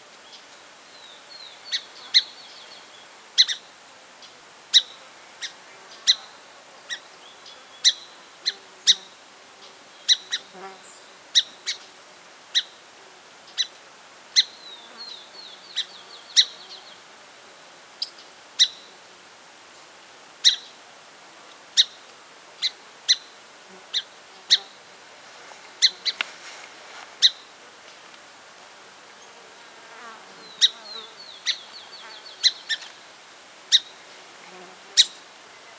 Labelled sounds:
Song Sparrow (Melospiza melodia)
- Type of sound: call